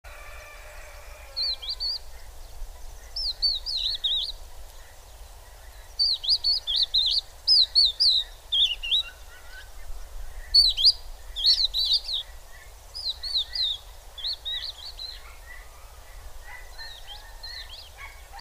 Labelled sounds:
Crested Lark (Galerida cristata)
- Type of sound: flight call
- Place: espartinas, sevilla, andalucía, Spain
- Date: 2017-01-13